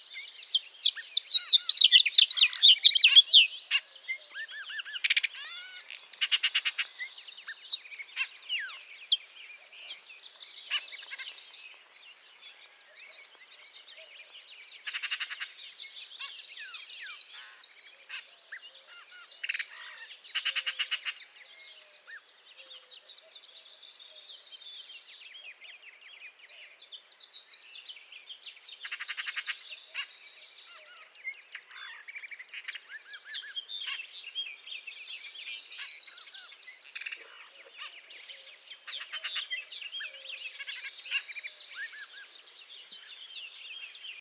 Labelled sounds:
Bullock's Oriole (Icterus bullockii)